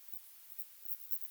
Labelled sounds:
Common Pipistrelle (Pipistrellus pipistrellus)
- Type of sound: social call
- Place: Gemeinde Schlins (near Schlins), Feldkirch, Vorarlberg, Austria
- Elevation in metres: 500
- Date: 2008-07-04 21:00
- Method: emerging from roost
- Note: Wochenstube der Zwergfledermaus Abendlicher Ausflug Rufe aus dem Quartier vor dem Ausflug